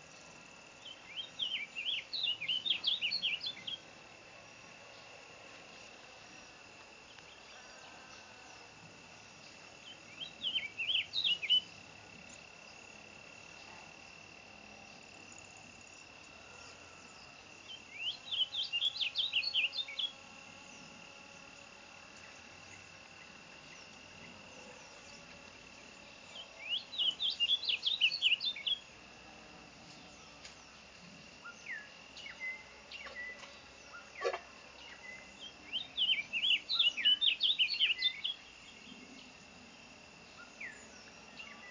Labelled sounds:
Grey-crowned Yellowthroat (Geothlypis poliocephala)
- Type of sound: song